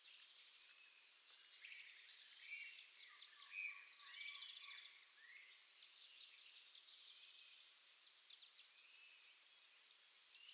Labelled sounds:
Brown Creeper (Certhia americana)